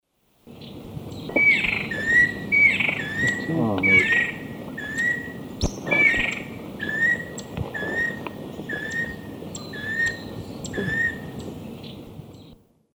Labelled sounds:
Yellow-billed Cacique (Amblycercus holosericeus)
- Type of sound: call, duet
- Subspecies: flavirostris
- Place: Guayas: Cerro Blanco, Ecuador
- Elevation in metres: 300